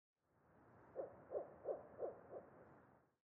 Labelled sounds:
Rufous-legged Owl (Strix rufipes)
- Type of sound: call
- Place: Melosilla, Chile
- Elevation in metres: 360
- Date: 2012-09-11 00:30
- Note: Filtro FFT